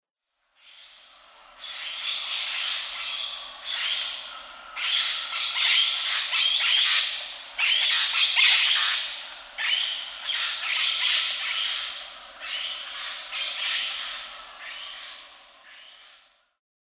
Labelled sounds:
Blue-headed Parrot (Pionus menstruus)
- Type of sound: flight call
- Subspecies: rubrigularis
- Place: Esmeraldas: La Pampa near Cayapas-Mataje Ecological Reserve, Ecuador
- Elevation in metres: 5
- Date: 1999-12-16
- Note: Moore et al. 2013: Bird Sounds of Ecuador DVD 6 birds